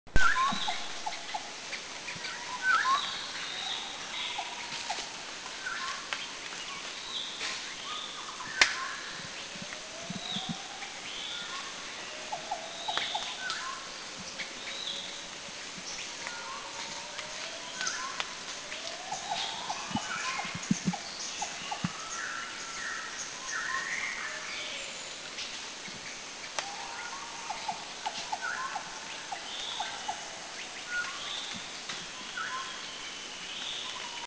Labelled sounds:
Dark-throated Oriole (Oriolus xanthonotus)
- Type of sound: song
- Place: Trail to Krung Ching Waterfall, Khao Luang National Park, Thailand
- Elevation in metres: 300
- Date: 2009-12-28 09:30